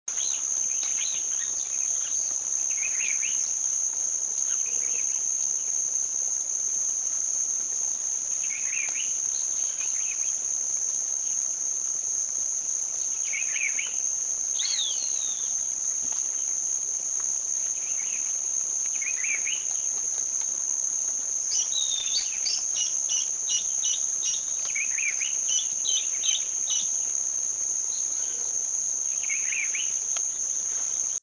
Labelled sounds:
Rufous-browed Peppershrike (Cyclarhis gujanensis)
- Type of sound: song
- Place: desierto de la Tatacoa_Huila, Colombia
- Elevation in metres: 400
- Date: 2011-05-12 08:00